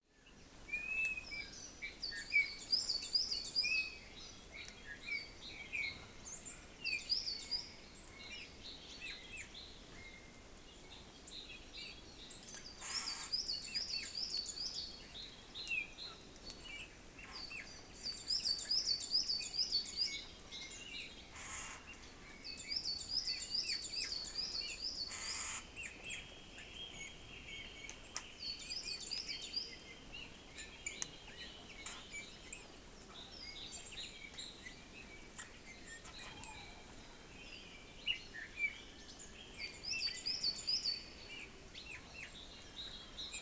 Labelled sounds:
Eurasian Bullfinch (Pyrrhula pyrrhula)
- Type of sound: call, song
- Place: Salvezines, Aude, Occitanie, France
- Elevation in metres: 1100
- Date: 2021-02-20 16:35
- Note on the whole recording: High-pass filtered (250Hz, 6dB). d100 + em272 clippy stereo